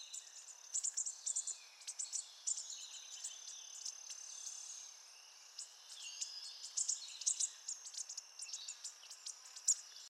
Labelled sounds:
American Bushtit (Psaltriparus minimus)
- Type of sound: call